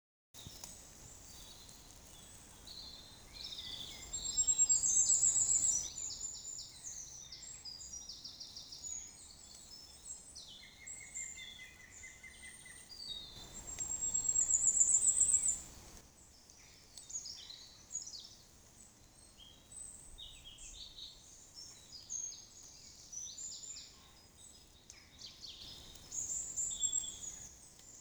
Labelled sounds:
Common Firecrest (Regulus ignicapilla)
- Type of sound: song
- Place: Ventnor, Isle of Wight, England, United Kingdom
- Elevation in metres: 140
- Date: 2024-04-11 11:00